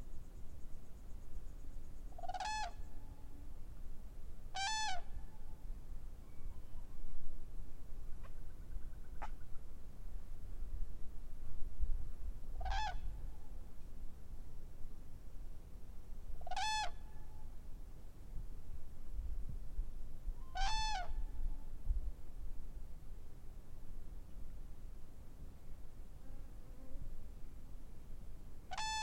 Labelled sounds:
Common Crane (Grus grus)
- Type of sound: call